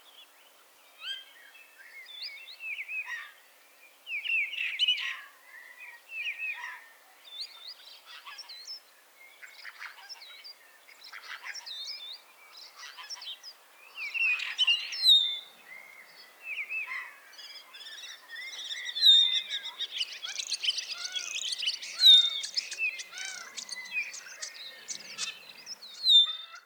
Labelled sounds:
Common Starling (Sturnus vulgaris)
- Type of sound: song